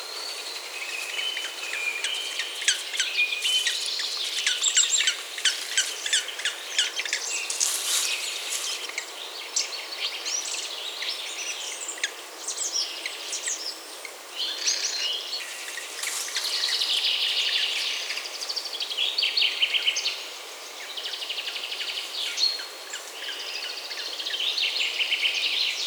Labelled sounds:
Grey-headed Woodpecker (Picus canus)
- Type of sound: flight call
- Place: Włodawa (near Żłobek), włodawski, lubelskie, Poland
- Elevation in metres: 160
- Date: 2019-03-21 09:00